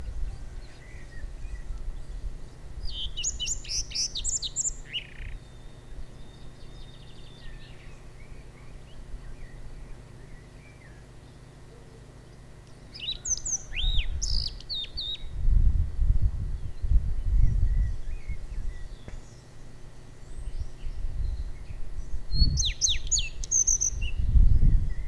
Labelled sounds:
Common Redstart (Phoenicurus phoenicurus)
- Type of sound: song
- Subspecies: samamisicus
- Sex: male
- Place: Donske, Ukraine
- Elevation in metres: 280
- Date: 2020-05-16 16:30